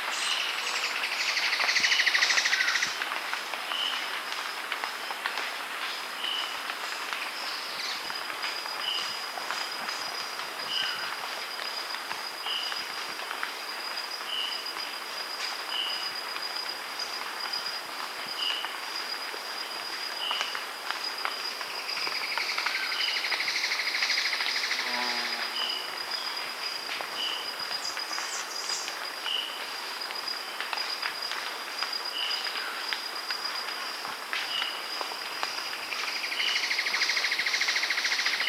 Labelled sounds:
Alagoas Foliage-gleaner (Philydor novaesi)